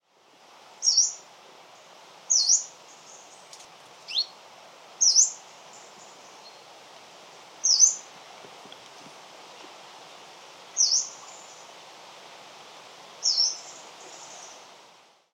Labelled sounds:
Yellow-browed Warbler (Phylloscopus inornatus)
- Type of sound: call
- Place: Norrbyskär, Umeå Municipality, Västerbottens län, Sweden
- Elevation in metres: 2
- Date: 2020-09-12 09:30